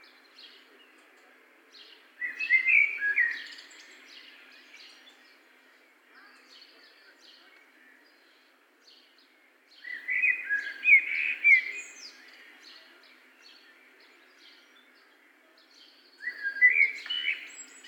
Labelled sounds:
Common Blackbird (Turdus merula)
- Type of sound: song